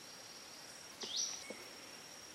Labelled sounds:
Forest Elaenia (Myiopagis gaimardii)
- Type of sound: call
- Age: adult
- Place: Feliz Natal, Fazenda Bahia, Mato Grosso, Brazil
- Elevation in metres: 360
- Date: 2023-02-22 9:55
- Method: in the hand